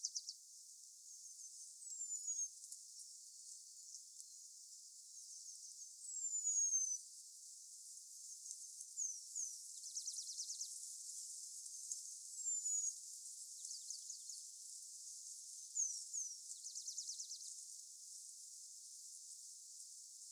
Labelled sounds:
Eurasian Penduline Tit (Remiz pendulinus)